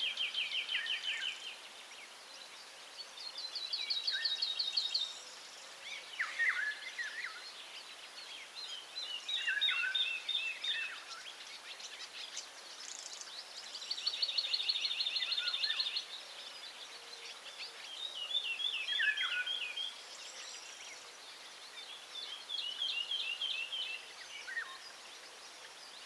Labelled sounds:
Woodlark (Lullula arborea)
- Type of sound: song